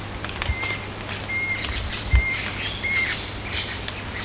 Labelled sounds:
Sclater's Antwren (Myrmotherula sclateri)
- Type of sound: song
- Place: Cocha Cashu Biological Station, Manu National Park, Peru
- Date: 2001-09-03 08:35
- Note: one burst of song. Habitat: Evergreen lowland forest, Flood plain forest. Ref: CC5B250